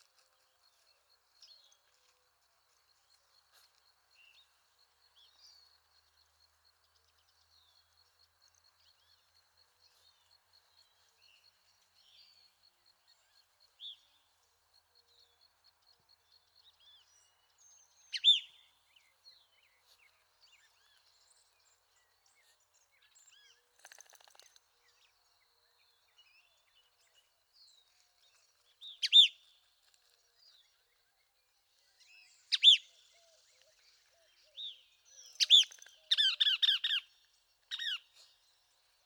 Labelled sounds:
Cassin's Kingbird (Tyrannus vociferans)
- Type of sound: call